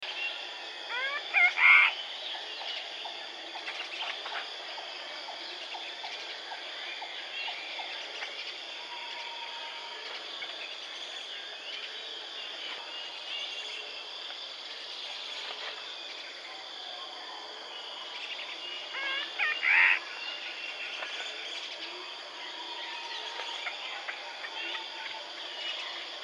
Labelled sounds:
Raffles's Malkoha (Rhinortha chlorophaea)
- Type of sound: call
- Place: Taman Negara: Merapoh entrance road, Pahang, Malaysia
- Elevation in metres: 180
- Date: 2016-08-24 08:47
- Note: unsure which sex calling. A pair seen